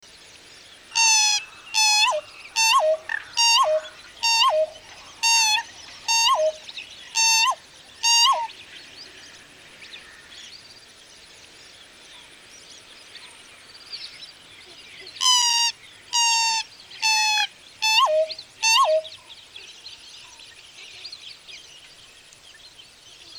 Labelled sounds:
Pheasant-tailed Jacana (Hydrophasianus chirurgus)
- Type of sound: song
- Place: Debarawewa, Sri Lanka
- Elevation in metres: 20
- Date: 2014-04-01 17:40
- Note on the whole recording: natural vocalization; song from one of a pair of birds on a large marshy lake